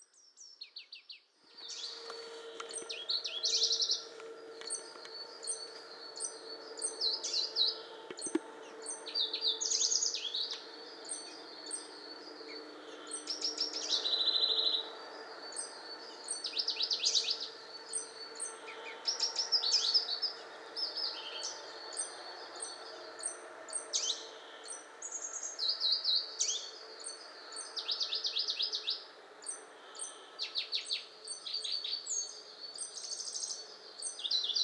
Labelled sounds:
Pallas's Leaf Warbler (Phylloscopus proregulus)
- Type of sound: song